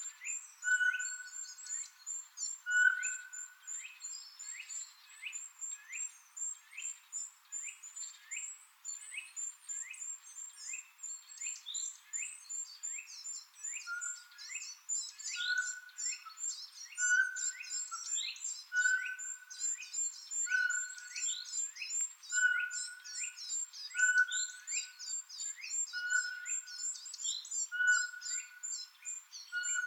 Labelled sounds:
Eurasian Pygmy Owl (Glaucidium passerinum)
- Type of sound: song